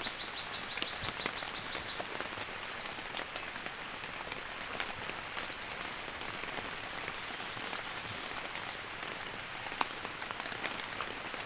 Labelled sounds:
European Robin (Erithacus rubecula)
- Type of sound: call